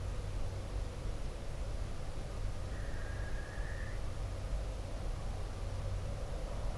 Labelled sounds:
Western Barn Owl (Tyto alba)
- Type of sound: nocturnal flight call
- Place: Randers, Randers Municipality, Central Denmark Region, Denmark
- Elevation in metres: 40
- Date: 2020-03-27 03:00
- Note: not modified sub-urban area near woods and farmland